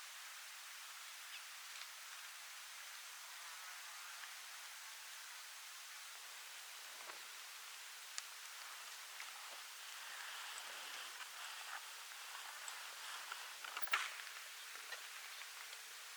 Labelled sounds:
Grey Thrasher (Toxostoma cinereum)
- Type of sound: song